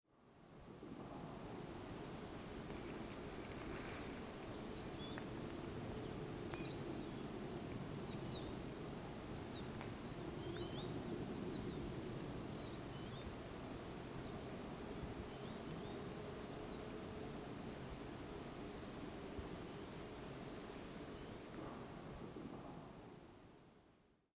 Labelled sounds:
Eurasian Siskin (Spinus spinus)
- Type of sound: flight call
- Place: Naturpark Stromberg-Heuchelberg, Baden-Württemberg, Germany
- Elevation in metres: 300
- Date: 2015-11-24